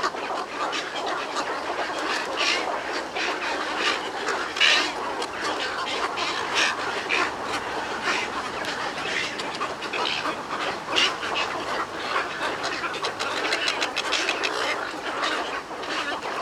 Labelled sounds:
Western Cattle Egret (Bubulcus ibis)